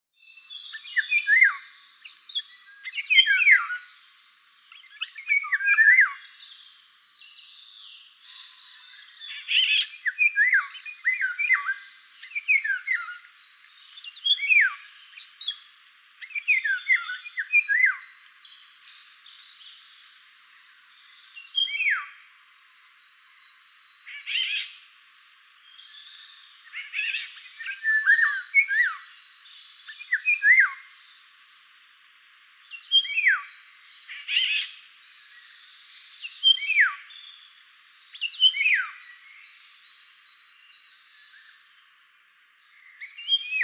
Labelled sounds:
Eurasian Golden Oriole (Oriolus oriolus)